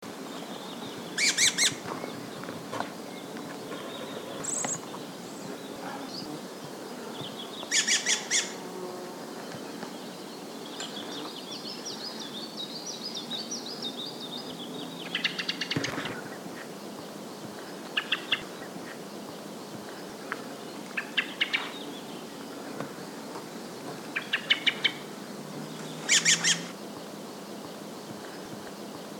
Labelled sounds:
Black-throated Thrush (Turdus atrogularis)
- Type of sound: call
- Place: Turochaksky District, Altay, Russian Federation
- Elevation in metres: 440
- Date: 2013-06-26 08:00